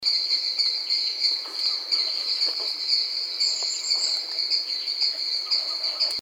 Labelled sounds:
Common Sunbird-Asity (Neodrepanis coruscans)
- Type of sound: call
- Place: Vohiparara trail, Ranomafana NP, Fianarantsoa Prov., Madagascar
- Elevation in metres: 1200
- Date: 2008-11-18 08:20
- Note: response to playback (male?)